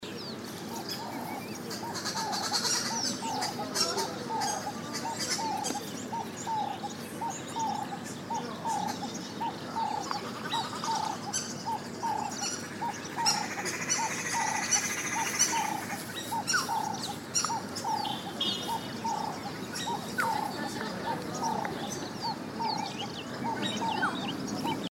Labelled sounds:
Ring-necked Dove (Streptopelia capicola)
- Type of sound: song
- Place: Karen, Nairobi, Kenya
- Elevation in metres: 1900
- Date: 2019-09-15 07:30